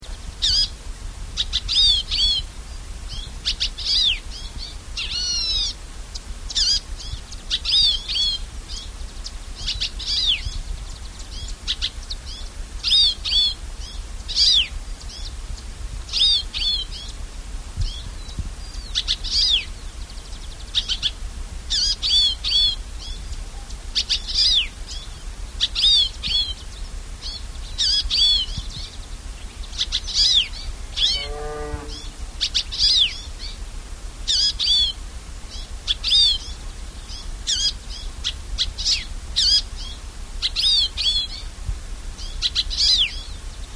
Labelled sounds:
Thick-billed Siskin (Spinus crassirostris)
- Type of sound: call
- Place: Sacha Loma, Cochabamba, Bolivia
- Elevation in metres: 3850
- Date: 2000-01-29 18:53
- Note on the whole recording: A female or immature perched ca. 3 m up (ca. 1 m below top of canopy). The single note Carduelis calls in the background are of a fledged juvenile still incapable of sustained flight (all flight feathers still growing, the bird on ground and low in vege